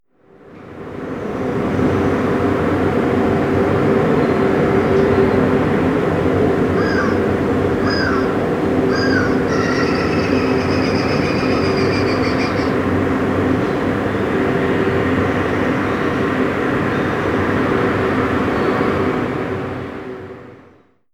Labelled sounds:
Great Spotted Cuckoo (Clamator glandarius)
- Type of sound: nocturnal flight call
- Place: Castelnau-le-Lez, Hérault, Occitanie, France
- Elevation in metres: 40
- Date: 2020-04-07 06:00